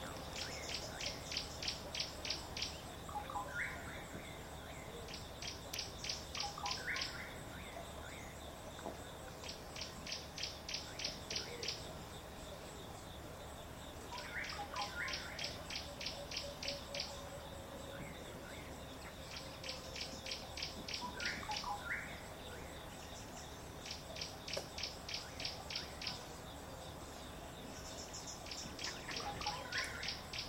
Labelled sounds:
Grey-backed Camaroptera (Camaroptera brevicaudata)
- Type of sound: song
- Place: Buffalo Springs and Samburu Reserves, Isiolo, Kenya
- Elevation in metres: 850
- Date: 2015-04-05 08:30